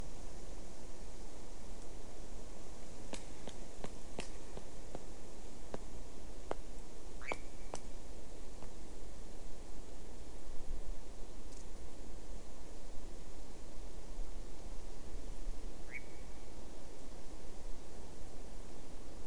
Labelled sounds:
European Nightjar (Caprimulgus europaeus)
- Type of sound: call
- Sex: male
- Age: adult
- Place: Bishops Wood, near Chipnall, Shropshire/Staffordshire, England, United Kingdom
- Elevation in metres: 140
- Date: 2020-06-01 01:00
- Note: Flight call and wing clap